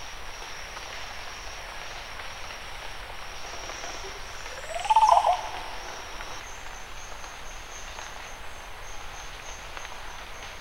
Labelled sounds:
Green Oropendola (Psarocolius viridis)
- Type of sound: song